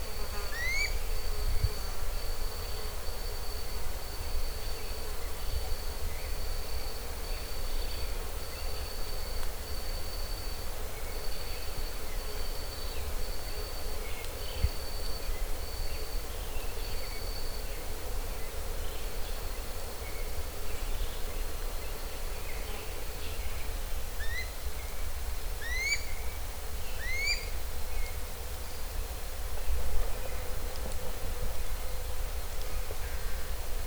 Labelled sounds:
Rufous-thighed Hawk (Accipiter erythronemius)
- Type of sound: song